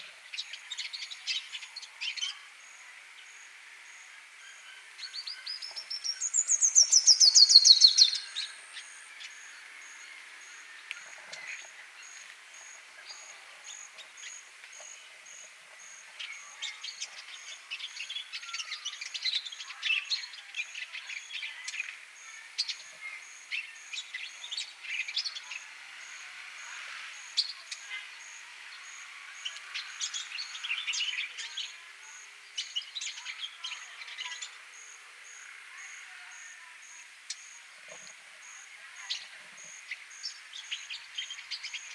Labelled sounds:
Olive-bellied Sunbird (Cinnyris chloropygius)